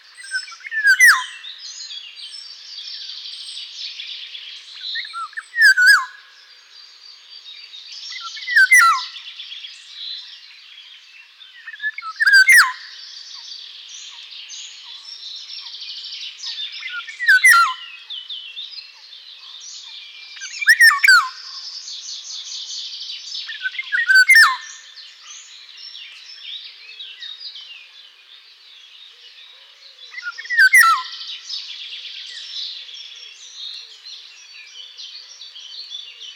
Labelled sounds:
Eurasian Golden Oriole (Oriolus oriolus)
- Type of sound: song